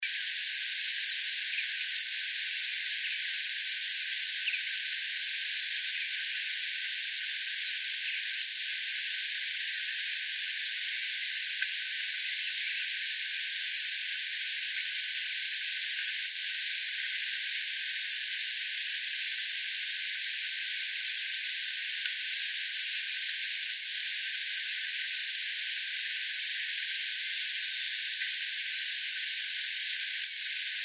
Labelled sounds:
Burnished-buff Tanager (Stilpnia cayana)
- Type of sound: call
- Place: Morro Vermelho, Nísia Floresta, Rio Grande do Norte, Brazil
- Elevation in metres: 70
- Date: 2004-12-03 06:00